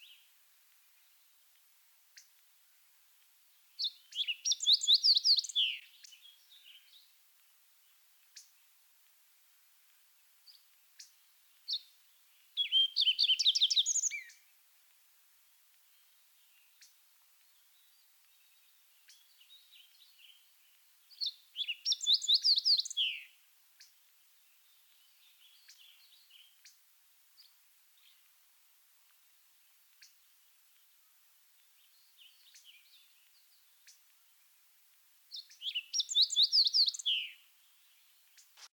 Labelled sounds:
Thick-billed Fox Sparrow (Passerella megarhyncha)
- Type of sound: song